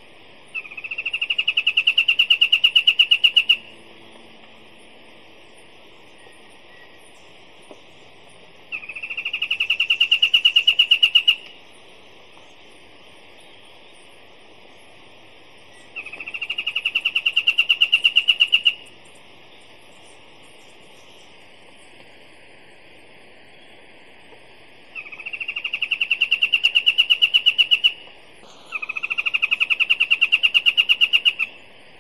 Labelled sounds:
Narino Tapaculo (Scytalopus vicinior)
- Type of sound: song